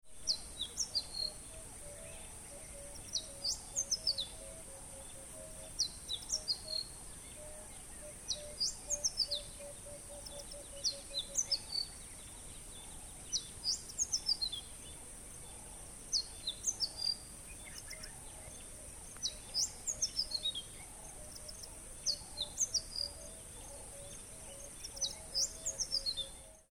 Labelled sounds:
Short-winged Cisticola (Cisticola brachypterus)
- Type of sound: song
- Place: Kingolwira, Morogoro, Tanzania
- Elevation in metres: 500
- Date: 2010-02-14 06:45
- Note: Ssp. reichenowi (?)